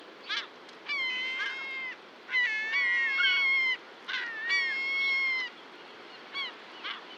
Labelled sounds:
European Herring Gull (Larus argentatus)
- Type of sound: flight call
- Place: Arrondissement d'Abbeville (near Ault), Somme, Hauts-de-France, France
- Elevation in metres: 20
- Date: 2023-04-21 15:00